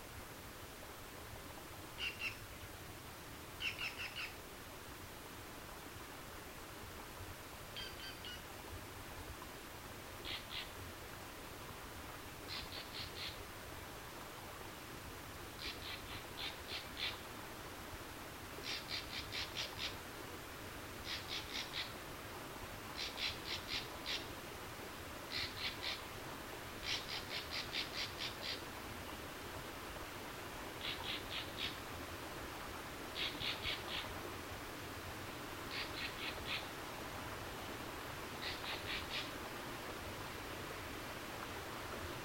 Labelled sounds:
Inca Jay (Cyanocorax yncas)
- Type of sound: call